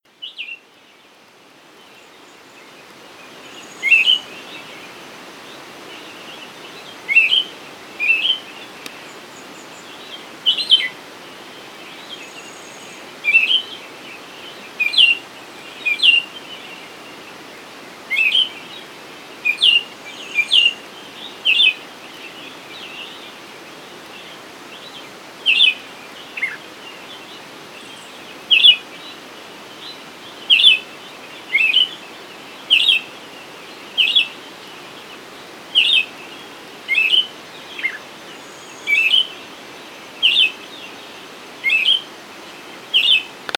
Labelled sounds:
Red-whiskered Bulbul (Pycnonotus jocosus)
- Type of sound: song
- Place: Sainte-Clotilde, Saint-Denis, Saint Denis, France
- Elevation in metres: 550
- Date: 2016-01-30 14:00
- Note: Song given from the canopy of tall forest in a steep ravine